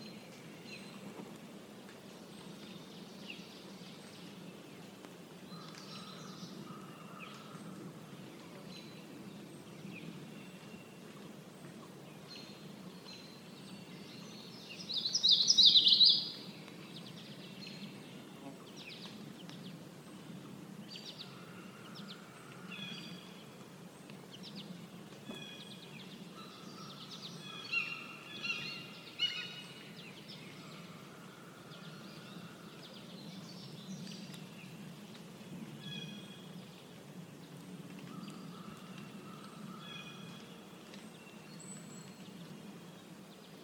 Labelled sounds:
Canada Warbler (Cardellina canadensis)
- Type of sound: song